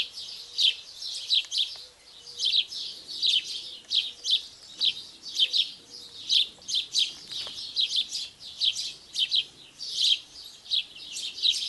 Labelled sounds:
House Sparrow (Passer domesticus)